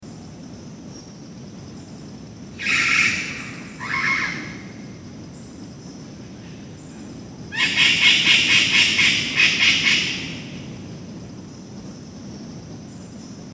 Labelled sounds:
White-fronted Amazon (Amazona albifrons)
- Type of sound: call
- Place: Cuilapa- El Marillo ANP Barra de Santiago, Ahuachapán, El Salvador
- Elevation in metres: 20
- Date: 2016-11-15 07:25